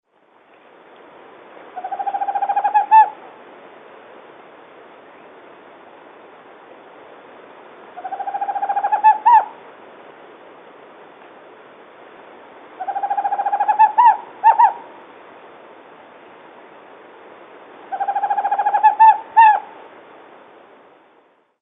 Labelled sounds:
Tropical Screech Owl (Megascops choliba)
- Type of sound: song
- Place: PN Pilcomayo, Formosa, Argentina